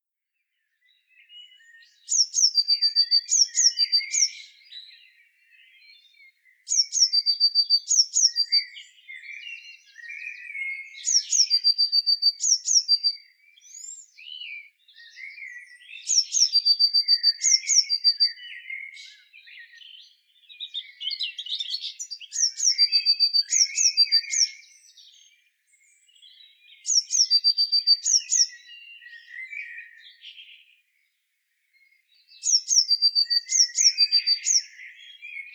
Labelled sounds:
Eurasian Blue Tit (Cyanistes caeruleus)
- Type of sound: song
- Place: Thunesweg, Ratingen-Lintorf, Nordrhein-Westfalen, Germany
- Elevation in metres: 40
- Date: 2017-04-14 05:34